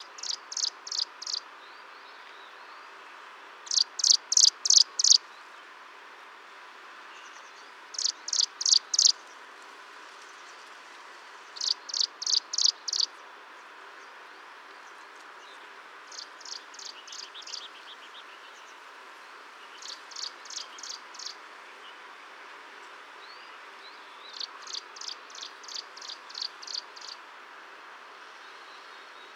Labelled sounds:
Striped Prinia (Prinia striata)
- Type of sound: song
- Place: Xiding Eryanping Trail, Fanlu Township, Chiayi County, Taiwan
- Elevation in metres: 1300
- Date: 2018-03-21 10:26